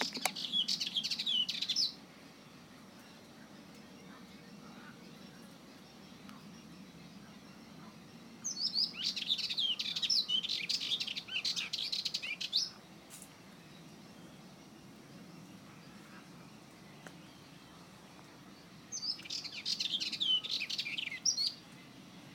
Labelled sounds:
Sardinian Warbler (Curruca melanocephala)
- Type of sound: song
- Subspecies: melanocephala
- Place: S´Albufera, Mallorca, Spain
- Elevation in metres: 0
- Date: 2017-06-20 09:30
- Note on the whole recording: Same male as in XC376643